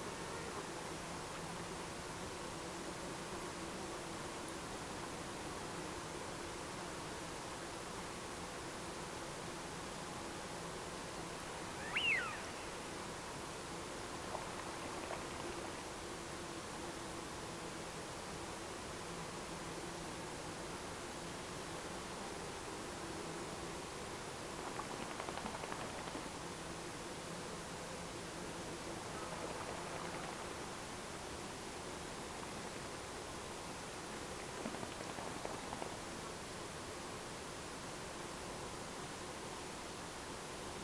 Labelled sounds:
Eurasian Wigeon (Mareca penelope)